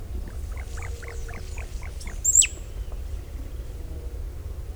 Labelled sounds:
Shiny Cowbird (Molothrus bonariensis)
- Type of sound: call
- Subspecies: bonariensis
- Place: Rio João Mendes, Niterói, Rio de Janeiro, Brazil
- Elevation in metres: 0
- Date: 2020-11-07 08:45